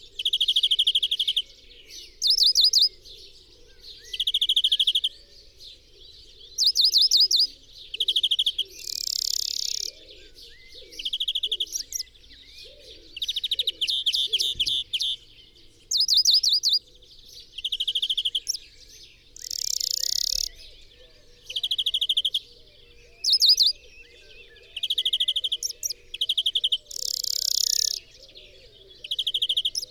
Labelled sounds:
European Greenfinch (Chloris chloris)
- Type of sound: call